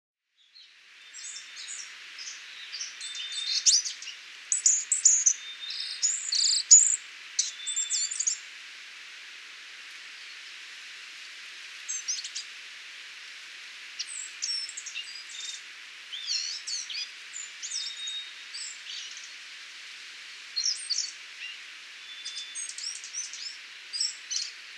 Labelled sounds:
Asian Brown Flycatcher (Muscicapa dauurica)
- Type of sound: song
- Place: Oketo Lake forest, Hokkaido, Japan
- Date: 2015-06-02 4:30